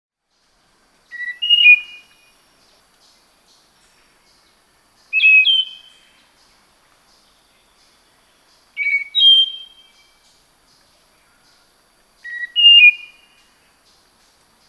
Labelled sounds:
Speckled Nightingale-Thrush (Catharus maculatus)
- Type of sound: song
- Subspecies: maculatus
- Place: Wildsumaco, 5km NW Guagua Sumaco, Napo, Ecuador
- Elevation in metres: 1450
- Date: 2011-03-05 16:10
- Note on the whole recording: Natural vocalization. Primary forest. Bird walking in open close by